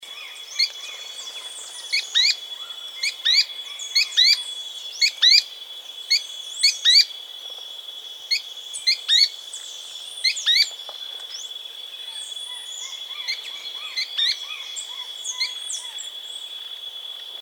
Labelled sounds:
Azara's Spinetail (Synallaxis azarae)
- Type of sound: song
- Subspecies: superciliosa
- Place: Abra Santa Laura, Salta, Argentina
- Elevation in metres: 1400
- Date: 2006-12-04 18:47
- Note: This one used to be split as Buff-browed Spinetail